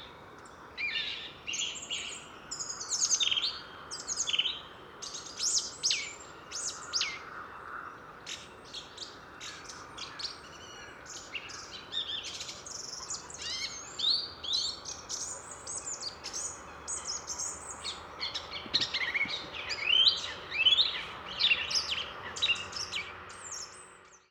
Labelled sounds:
Song Thrush (Turdus philomelos)
- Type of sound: song